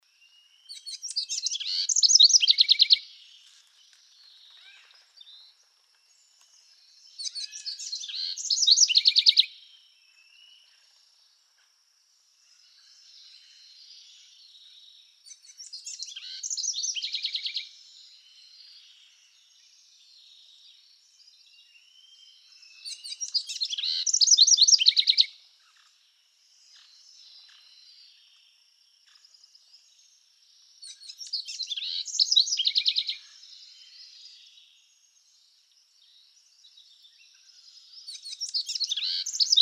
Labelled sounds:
House Wren (Troglodytes aedon)
- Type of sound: song
- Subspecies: cahooni
- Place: Mesa El Campanero, Yécora, Sonora, Mexico
- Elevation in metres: 2100
- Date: 2018-07-28 06:43
- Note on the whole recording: individual no 3 of four recorded on this date; [that a few files names say "House Wren" while most have "Brown-throated" reflects a wandering mind, not a judgment that two populations occur at this location]